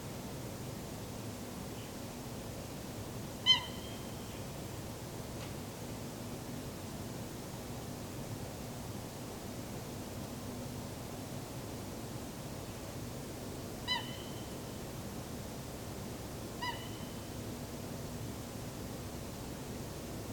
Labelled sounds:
Eurasian Coot (Fulica atra)
- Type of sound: nocturnal flight call
- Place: Moeskroen, Henegouwen, Waals Gewest, Belgium
- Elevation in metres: 30
- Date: 2020-05-17 00:15